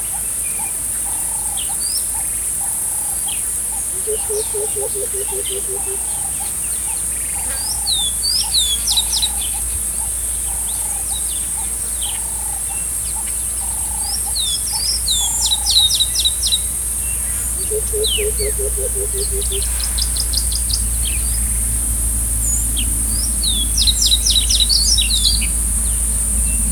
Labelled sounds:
Senegal Coucal (Centropus senegalensis)
- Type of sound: call